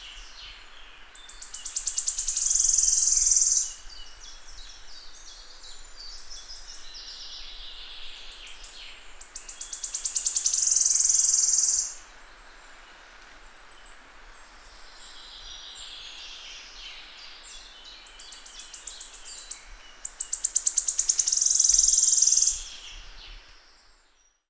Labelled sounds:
Wood Warbler (Phylloscopus sibilatrix)
- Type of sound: song